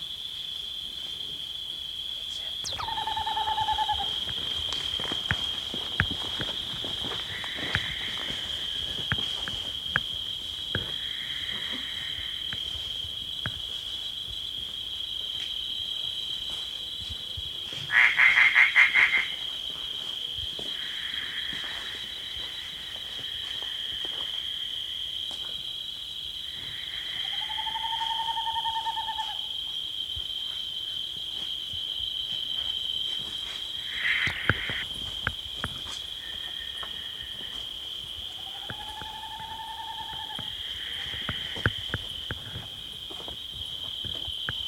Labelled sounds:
'Santa Marta' Screech-Owl (Megascops sp)
- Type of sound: song